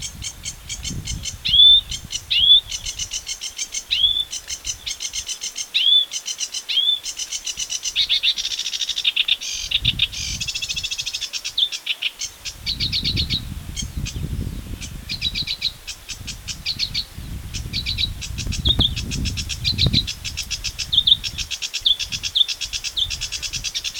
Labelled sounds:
Sedge Warbler (Acrocephalus schoenobaenus)
- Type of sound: song